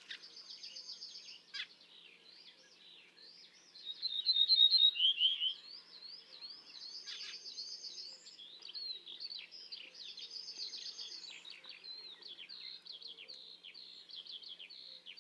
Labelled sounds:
Ortolan Bunting (Emberiza hortulana)
- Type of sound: song